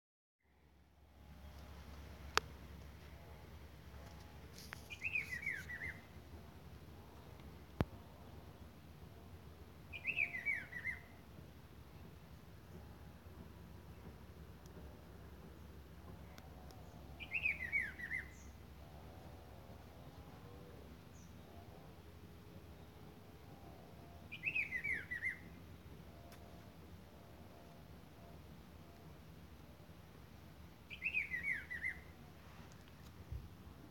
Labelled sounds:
Black-billed Peppershrike (Cyclarhis nigrirostris)
- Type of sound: song
- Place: Reserva La Romera, Sabaneta, Antioquia, Colombia
- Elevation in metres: 2000
- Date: 2018-05-05 10:51